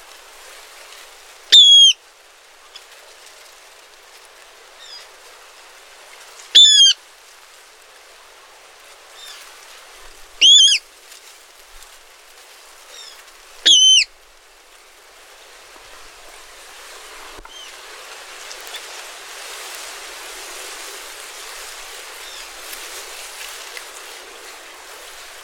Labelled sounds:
Water Rail (Rallus aquaticus)
- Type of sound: call